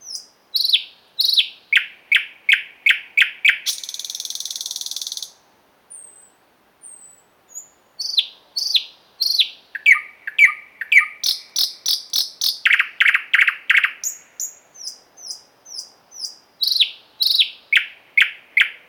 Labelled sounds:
Thrush Nightingale (Luscinia luscinia)
- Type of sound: song